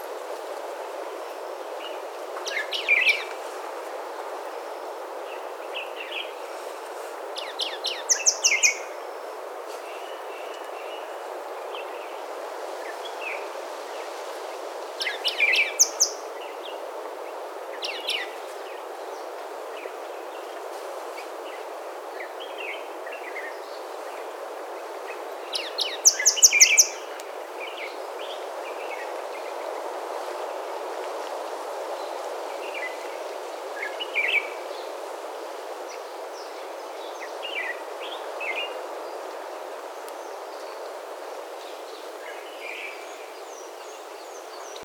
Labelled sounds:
Mauritius Fody (Foudia rubra)